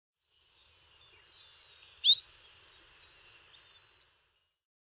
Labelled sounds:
Eastern Meadowlark (Sturnella magna)
- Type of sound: flight call
- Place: River Lakes Conservation Area near Viera, Brevard Co, Florida, United States
- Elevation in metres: 0
- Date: 2014-01-06 10:16